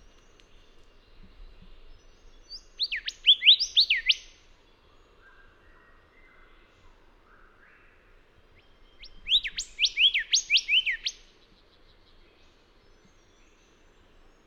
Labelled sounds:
Australian Golden Whistler (Pachycephala pectoralis)
- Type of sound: song